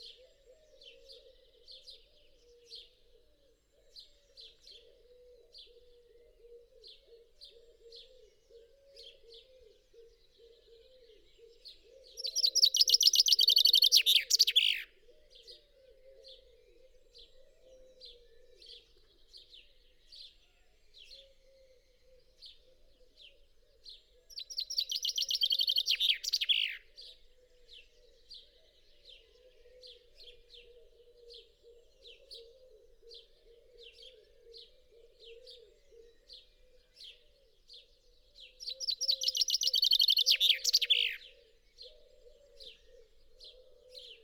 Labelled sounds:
Common Chaffinch (Fringilla coelebs)
- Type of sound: song